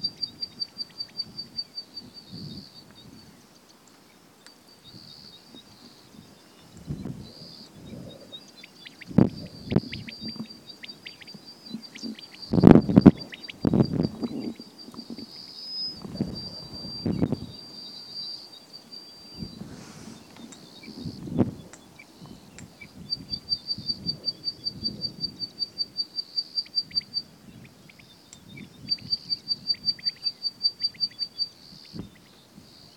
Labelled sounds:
Common Quail (Coturnix coturnix)